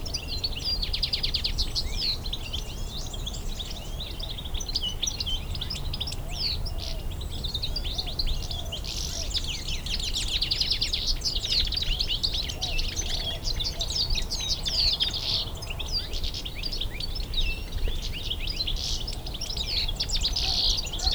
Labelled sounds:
European Goldfinch (Carduelis carduelis)